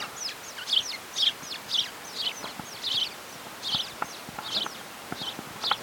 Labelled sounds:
House Sparrow (Passer domesticus)
- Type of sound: call
- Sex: female, male
- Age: adult
- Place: City of Matlosana, Southern DC, North West, South Africa
- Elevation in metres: 1400
- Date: 2019-12-11 09:30
- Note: Birds calling from fence